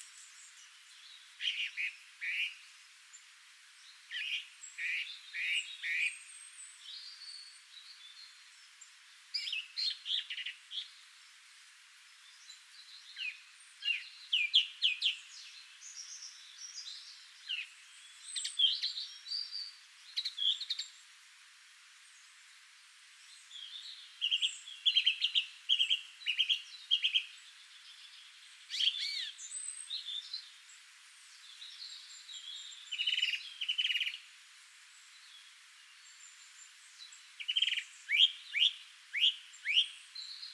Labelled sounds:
Song Thrush (Turdus philomelos)
- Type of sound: song